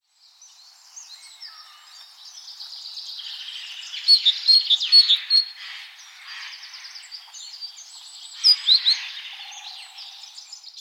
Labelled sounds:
Eurasian Jay (Garrulus glandarius)
- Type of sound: call, song
- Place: Riesewohld, Dithmarschen, Schleswig-Holstein, Germany
- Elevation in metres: 45
- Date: 2012-03-23
- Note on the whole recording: in mixed forest. The very faint song was trapped, therefore the insufficient sound qualtiy. You can hear it nearby mostly on the left channel